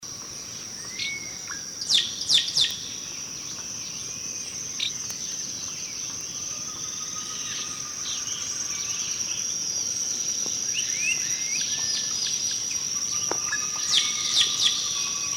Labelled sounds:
Scrub Blackbird (Dives warczewiczi)
- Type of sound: song
- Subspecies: warczewiczi
- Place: Manabí: Río Ayampe, Ecuador
- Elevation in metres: 25
- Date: 1990-12-29 06:15